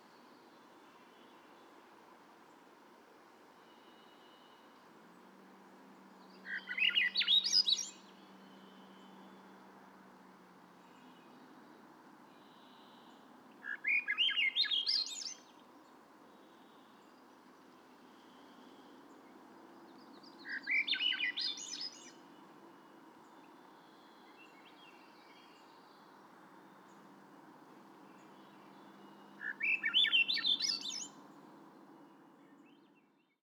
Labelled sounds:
Swainson's Thrush (Catharus ustulatus)
- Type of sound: song